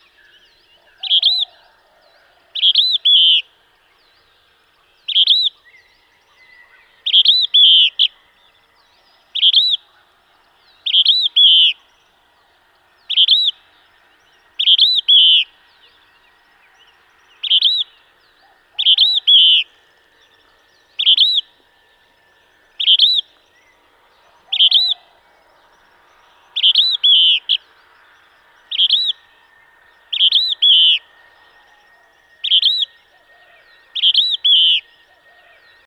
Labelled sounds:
Yellow-bellied Elaenia (Elaenia flavogaster)
- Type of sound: dawn song